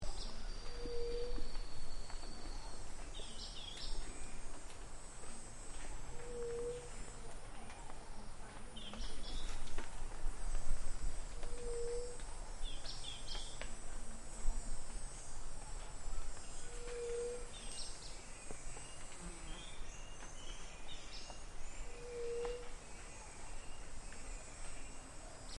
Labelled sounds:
Pallid Dove (Leptotila pallida)
- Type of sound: song
- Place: Milpe, Pichincha, Ecuador
- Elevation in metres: 1100
- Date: 2011-04-21 11:05